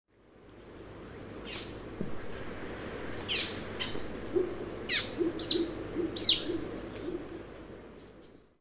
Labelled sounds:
Polynesian Triller (Lalage maculosa)
- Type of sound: call
- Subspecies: soror
- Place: Vunisea - Namara Road, Kadavu, Fiji
- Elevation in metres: 100
- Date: 2012-06-27 13:11